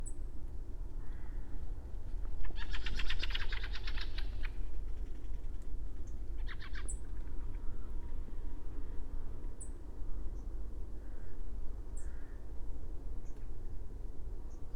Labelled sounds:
Fieldfare (Turdus pilaris)
- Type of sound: call, flight call
- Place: Ryedale District (near Helperthorpe), North Yorkshire, England, United Kingdom
- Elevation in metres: 90
- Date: 2016-11-23 07:38